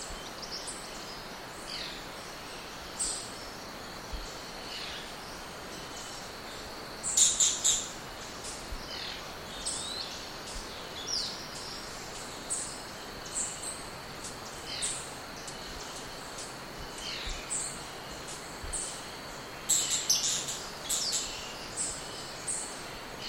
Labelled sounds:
Golden-headed Manakin (Ceratopipra erythrocephala)
- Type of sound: song